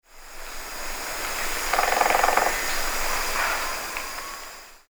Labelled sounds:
Scaly-breasted Woodpecker (Celeus grammicus)
- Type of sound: tamborilar
- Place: Tabajara - Igarapé do Marmelo - MD do Machado, Brazil
- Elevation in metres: 100
- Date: 2018-07-04 09:40